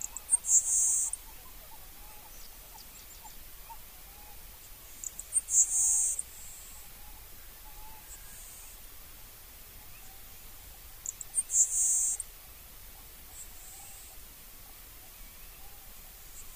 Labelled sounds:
LeConte's Sparrow (Ammospiza leconteii)
- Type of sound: song